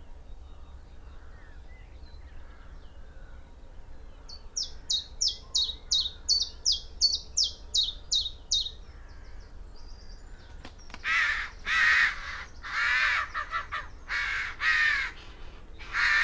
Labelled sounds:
Carrion Crow (Corvus corone)